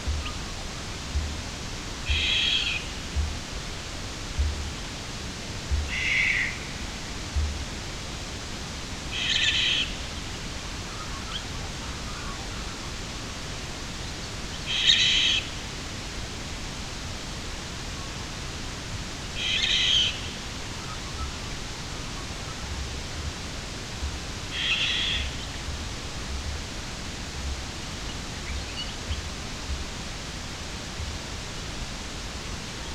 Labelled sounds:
Eastern Barn Owl (Tyto javanica)
- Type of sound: call